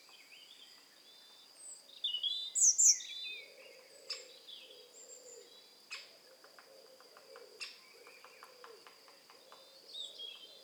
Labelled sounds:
European Robin (Erithacus rubecula)
- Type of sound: song